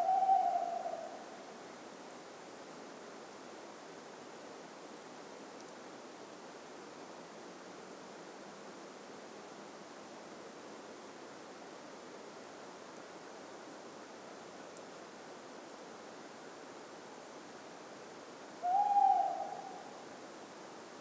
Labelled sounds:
Tawny Owl (Strix aluco)
- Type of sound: song